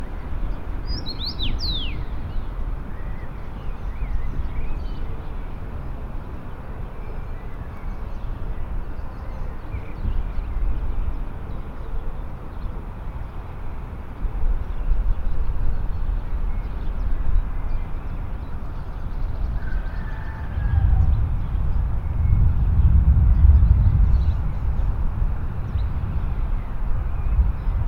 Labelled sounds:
Common Rosefinch (Carpodacus erythrinus)
- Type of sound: song
- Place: Leszno, Leszno, Wielkopolskie, Poland
- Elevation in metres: 100
- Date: 2020-06-02 17:00